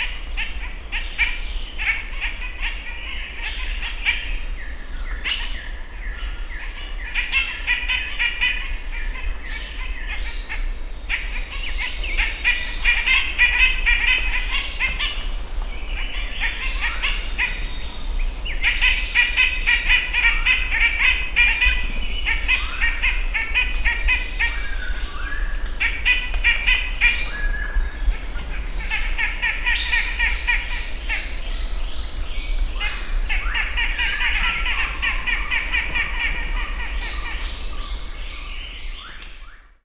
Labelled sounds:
White-throated Bulbul (Alophoixus flaveolus)